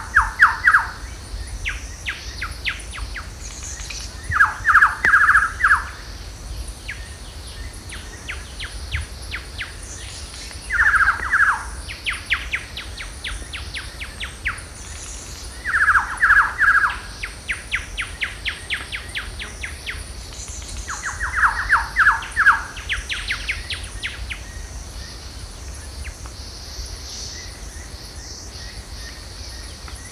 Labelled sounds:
Oriole Whistler (Pachycephala orioloides)
- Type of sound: song